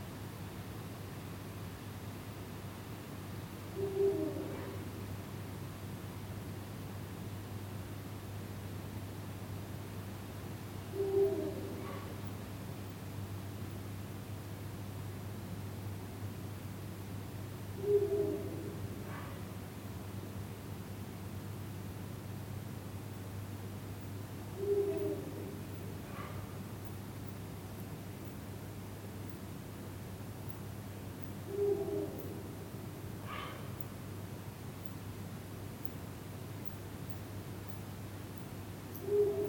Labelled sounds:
Eurasian Eagle-Owl (Bubo bubo)